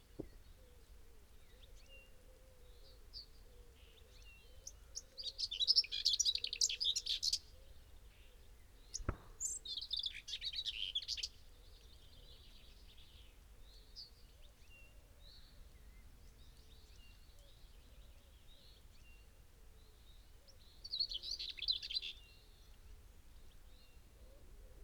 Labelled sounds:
Common Whitethroat (Curruca communis)
- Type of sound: song